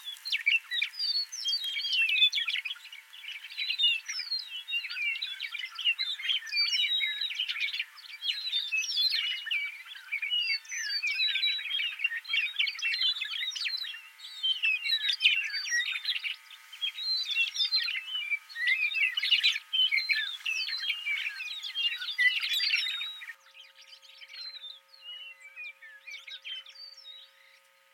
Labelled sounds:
Western Meadowlark (Sturnella neglecta)
- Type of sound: song
- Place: Lake Bob Sandlin - Dam Rd - Titus County, United States
- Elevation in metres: 100
- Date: 2012-02-12